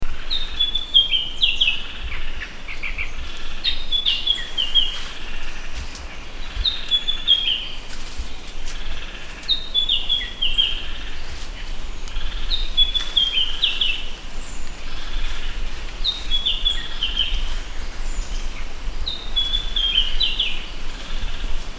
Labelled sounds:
Sharpe's Akalat (Sheppardia sharpei)
- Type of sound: song
- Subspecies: sharpei
- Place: Manyenjere Forest, Nyika NP, Chama, Northern Province, Zambia
- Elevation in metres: 2100
- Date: 2015-12-01 09:59